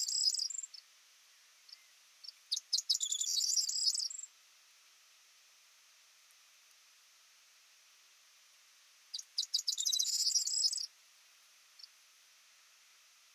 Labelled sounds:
Corn Bunting (Emberiza calandra)
- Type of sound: song